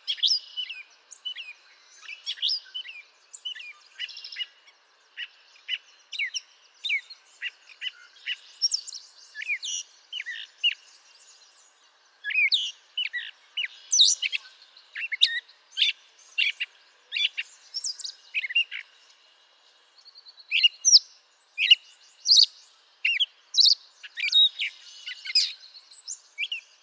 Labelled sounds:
Grey Catbird (Dumetella carolinensis)
- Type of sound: song